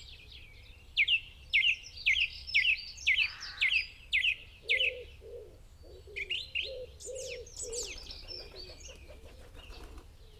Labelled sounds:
Song Thrush (Turdus philomelos)
- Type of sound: song